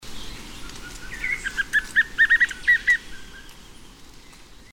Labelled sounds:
Wing-barred Piprites (Piprites chloris)
- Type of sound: song
- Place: Intervales State Park. Mirante, Brazil
- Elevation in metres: 900
- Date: 2002-08-14 08:13
- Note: secondary montane forest